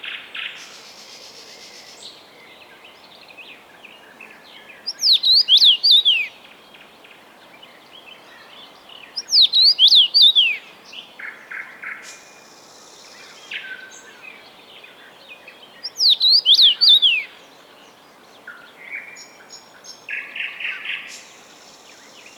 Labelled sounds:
Common Rosefinch (Carpodacus erythrinus)
- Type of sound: song